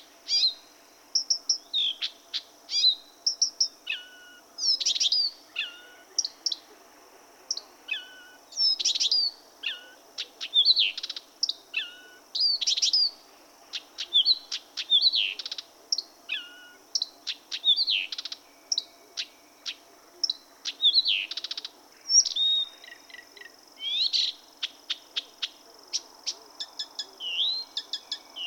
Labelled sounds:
Blyth's Reed Warbler (Acrocephalus dumetorum)